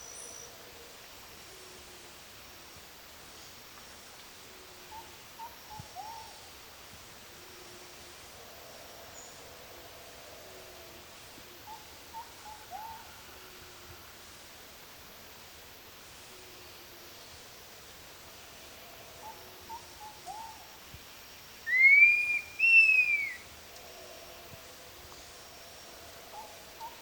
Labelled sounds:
Rufous Mourner (Rhytipterna holerythra)
- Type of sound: song